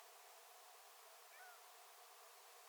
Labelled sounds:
Mediterranean Gull (Ichthyaetus melanocephalus)
- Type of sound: nocturnal flight call
- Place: Osona (near Prats de Lluçanès), Barcelona, Catalunya, Spain
- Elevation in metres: 700
- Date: 2021-04-02 23:52